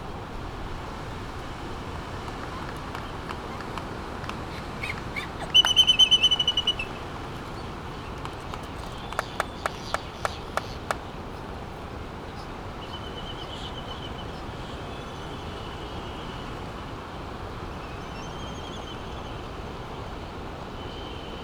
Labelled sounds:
Laysan Albatross (Phoebastria immutabilis)
- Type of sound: display